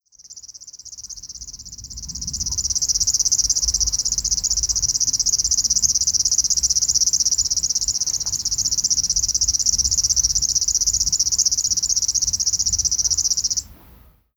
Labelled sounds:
River Warbler (Locustella fluviatilis)
- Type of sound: song
- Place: Atakent Sitesi, Ankara, Turkey
- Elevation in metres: 1200
- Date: 2022-05-14 20:00